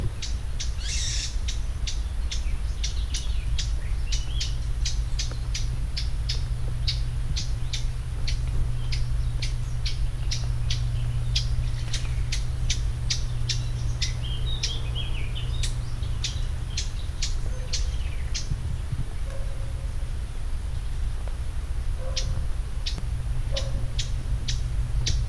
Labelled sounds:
Eurasian Blackcap (Sylvia atricapilla)
- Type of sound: alarm call, call
- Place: Massa Lubrense (near Termini), Metropolitan City of Naples, Campania, Italy
- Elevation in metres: 260
- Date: 2022-12-26 14:00